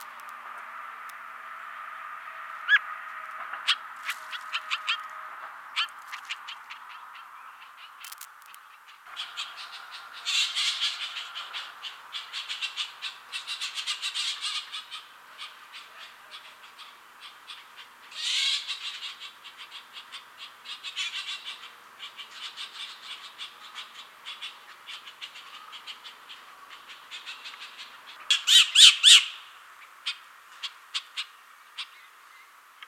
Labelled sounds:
Canada Jay (Perisoreus canadensis)
- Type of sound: call